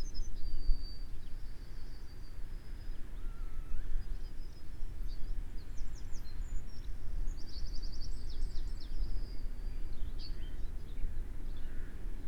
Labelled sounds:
Northern Lapwing (Vanellus vanellus)
- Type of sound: call